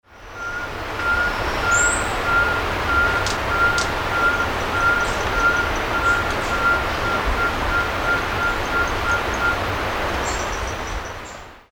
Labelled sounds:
Cloud-forest Pygmy Owl (Glaucidium nubicola)
- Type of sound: song
- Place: Esmeraldas: El Cristal Alto, Río Pachamama valley, Ecuador
- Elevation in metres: 1300